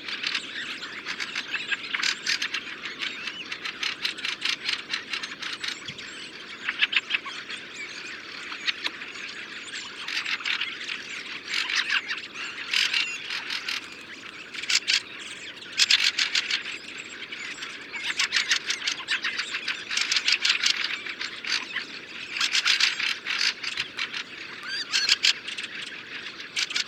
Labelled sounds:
Fieldfare (Turdus pilaris)